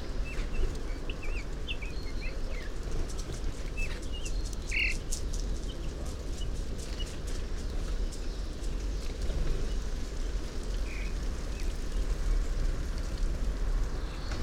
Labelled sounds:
Eurasian Bullfinch (Pyrrhula pyrrhula)
- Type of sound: subsong